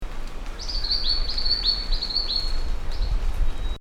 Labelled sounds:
Eastern Spinebill (Acanthorhynchus tenuirostris)
- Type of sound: song
- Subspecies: cairnsensis
- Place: Mt Lewis, Atherton Tableland, Qld, Australia
- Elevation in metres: 1000
- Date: 2010-11-15